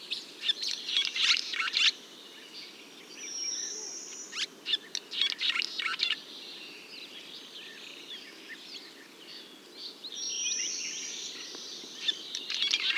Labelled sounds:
Red-rumped Swallow (Cecropis daurica)
- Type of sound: call